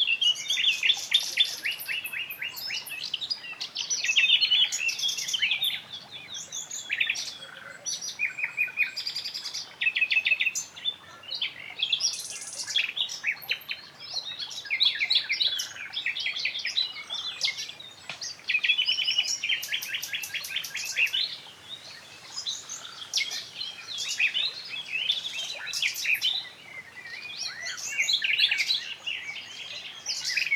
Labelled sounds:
Common Nightingale (Luscinia megarhynchos)
- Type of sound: song